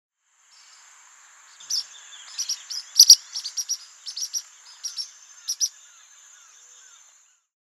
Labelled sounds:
Spotted Tody-Flycatcher (Todirostrum maculatum)
- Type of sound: song
- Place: Weg naar Zee, Paramaribo, Suriname
- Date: 2016-03-14